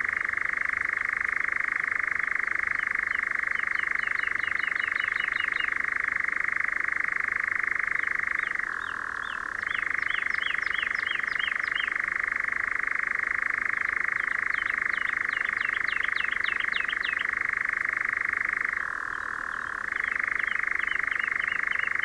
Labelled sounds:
European Nightjar (Caprimulgus europaeus)
- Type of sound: song